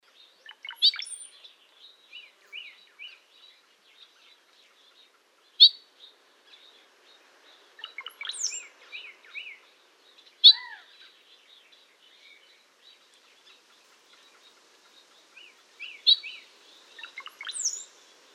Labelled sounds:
Brown-headed Cowbird (Molothrus ater)
- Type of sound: song
- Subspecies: obscurus
- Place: Portal, Arizona, United States
- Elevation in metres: 1400
- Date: 2015-05-22 08:10
- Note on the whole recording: singing from the top of a tall cypress tree